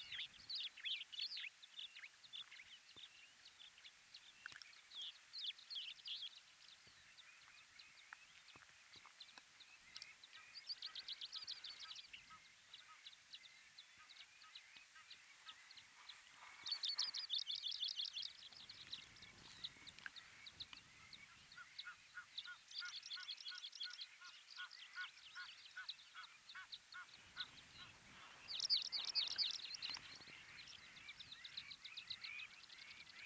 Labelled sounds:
Red-capped Lark (Calandrella cinerea)